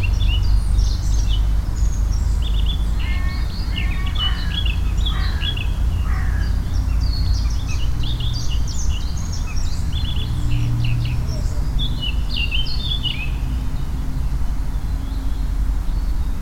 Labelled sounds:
Eurasian Blackcap (Sylvia atricapilla)
- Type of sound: song